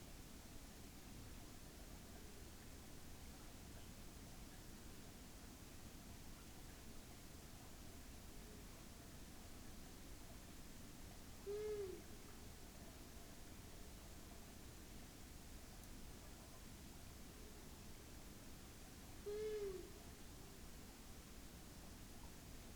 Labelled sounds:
Long-eared Owl (Asio otus)